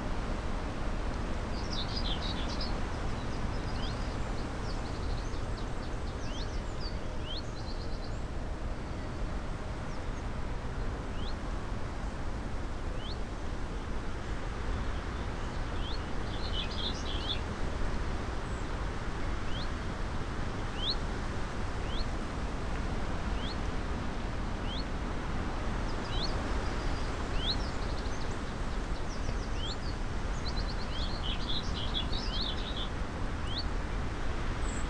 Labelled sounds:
Common Chiffchaff (Phylloscopus collybita)